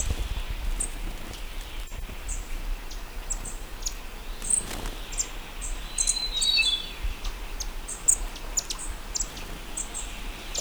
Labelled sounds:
Black-throated Bushtit (Aegithalos concinnus)
- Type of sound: call
- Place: Dasyueshan road, Heping District, Taiwan
- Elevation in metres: 1500
- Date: 2015-03-30 08:00